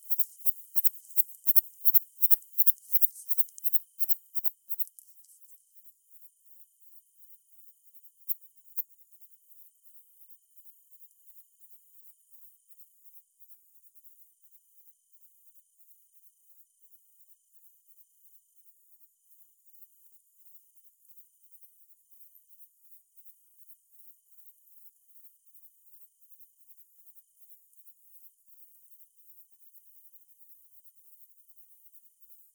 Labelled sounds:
Platycleis intermedia
- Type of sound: calling song
- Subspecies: intermedia
- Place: Arrondissement de Sartène (near Zonza), Corse-du-Sud, Corsica, France
- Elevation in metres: 60
- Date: 2021-06-29 21:00